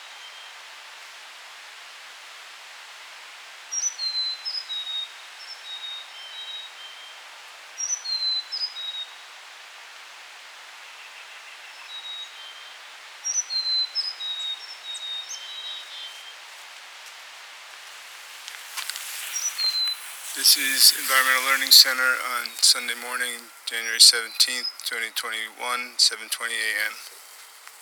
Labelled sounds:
Black-capped Chickadee (Poecile atricapillus)